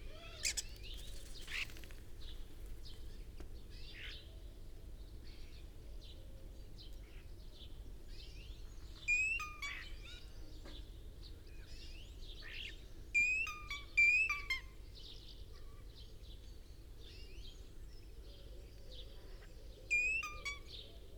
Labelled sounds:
Common Starling (Sturnus vulgaris)